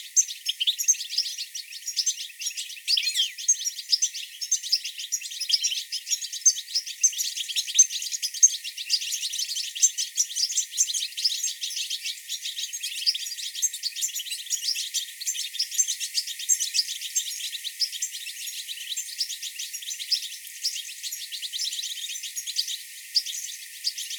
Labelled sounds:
European Goldfinch (Carduelis carduelis)
- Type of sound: call